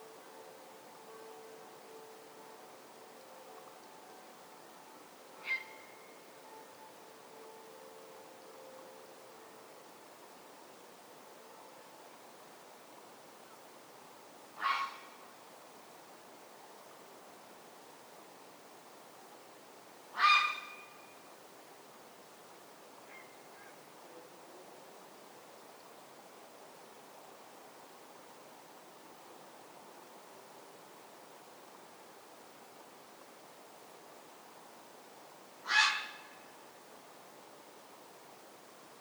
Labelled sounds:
Grey Heron (Ardea cinerea)
- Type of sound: call